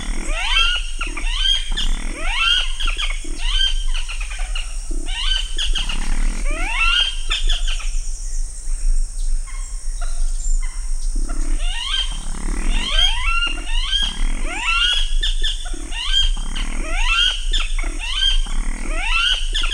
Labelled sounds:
Blackish Rail (Pardirallus nigricans)
- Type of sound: duet